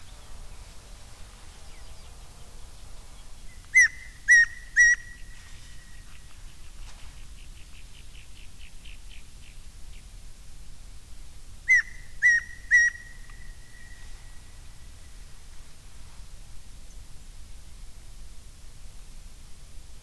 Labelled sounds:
Tawny Antpitta (Grallaria quitensis)
- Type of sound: song
- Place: Papallacta pass, Pichincha, Ecuador
- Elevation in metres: 3000
- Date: 2006-02-12 09:30
- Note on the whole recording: ID certainty 100%. (Archiv. tape 191 side A track 17 seq. A)